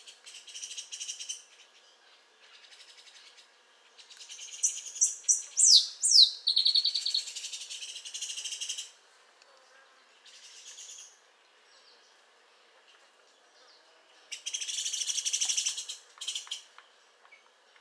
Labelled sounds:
Red-crowned Ant Tanager (Habia rubica)
- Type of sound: call